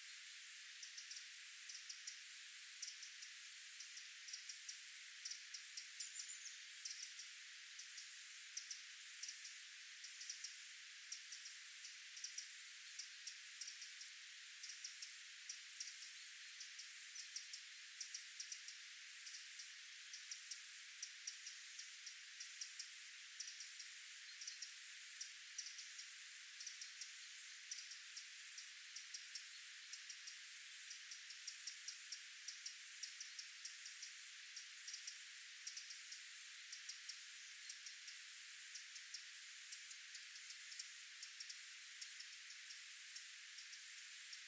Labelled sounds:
Eurasian Wren (Troglodytes troglodytes)
- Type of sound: call